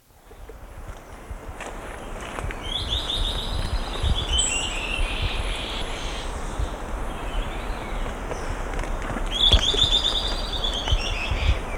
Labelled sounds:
Bicolored Antbird (Gymnopithys bicolor)
- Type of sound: song
- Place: Darien Cana 600 -, Panama
- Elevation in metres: 1700
- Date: 1995-04-15 07:00